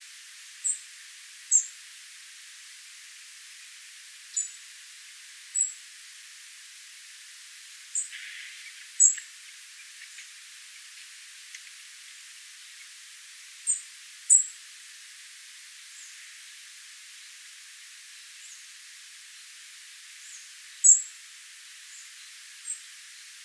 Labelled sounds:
European Robin (Erithacus rubecula)
- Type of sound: call
- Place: Siebentischwald, Augsburg, Bavarian Swabia, Bavaria, Germany
- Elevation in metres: 500
- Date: 2014-09-11 07:00
- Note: in mixed forest -- sound was trapped -- this call is often heard in autumn(?)